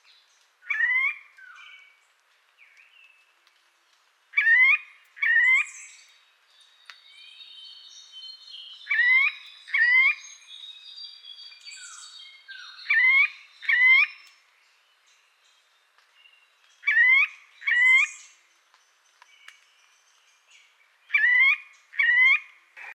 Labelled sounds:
Ruddy Foliage-gleaner (Clibanornis rubiginosus)
- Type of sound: call